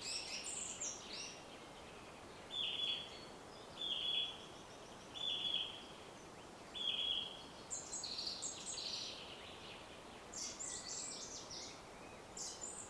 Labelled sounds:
Song Thrush (Turdus philomelos)
- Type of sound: song